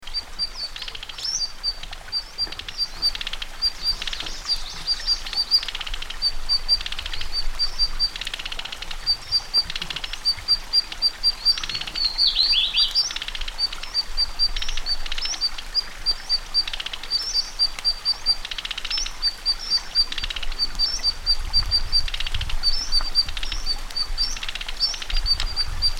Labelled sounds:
Golden Bush Robin (Tarsiger chrysaeus)
- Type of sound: call
- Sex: female
- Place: Tang Jia He Nature Reserve, Sichuan c3200m, China
- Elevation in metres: 3200
- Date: 2012-06-17 15:00